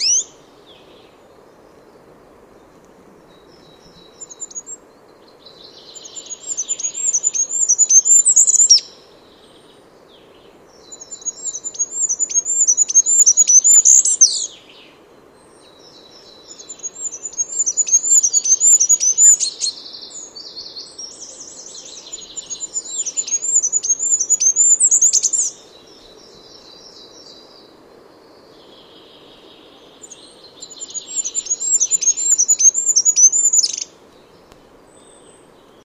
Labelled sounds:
Goldcrest (Regulus regulus)
- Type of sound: song